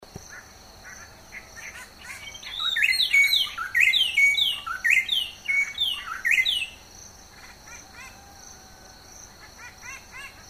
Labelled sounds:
White-browed Robin-Chat (Cossypha heuglini)
- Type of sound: song
- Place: Tongabezi, near Victoria Falls, Zambia
- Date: 2011-03-26 06:19